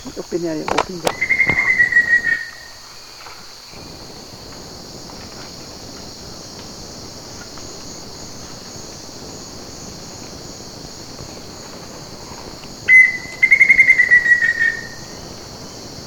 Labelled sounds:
Black-faced Antthrush (Formicarius analis)
- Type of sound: song
- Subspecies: zamorae
- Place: Sacha Lodge, Rio Napo, Orellana, Ecuador
- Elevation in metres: 250
- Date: 1998-03-04